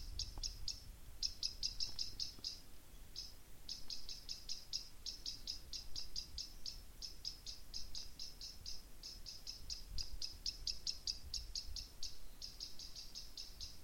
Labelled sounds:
Scarlet-tufted Sunbird (Nectarinia johnstoni)
- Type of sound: call